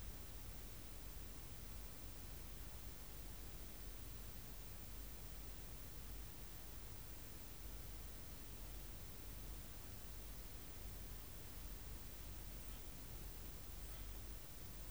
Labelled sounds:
Werner's Bush-cricket (Rhacocleis werneri)
- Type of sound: calling song
- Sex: male
- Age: adult
- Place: Evia, environs of Katheni NE Halkida, Greece
- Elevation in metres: 300
- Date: 1986-08-24
- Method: studio recording
- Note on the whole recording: Filename: ptwe8604_125.wav; light: position-detection lamp?; tape no.: R86-7; anfangs deutlich Vibrationen